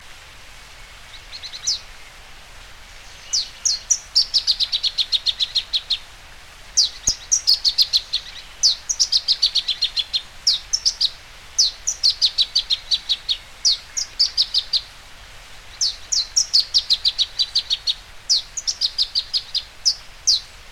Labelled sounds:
Southern Yellowthroat (Geothlypis velata)
- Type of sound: song
- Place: Ubatuba - Pica Pau area, Sao Paulo, Brazil
- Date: 2004-07-25 07:15
- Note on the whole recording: ID certainty 100%. (Archiv. tape 323 side B track 39 seq. A)